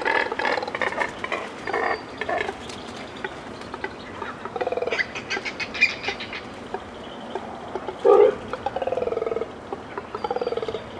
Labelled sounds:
Double-crested Cormorant (Nannopterum auritum)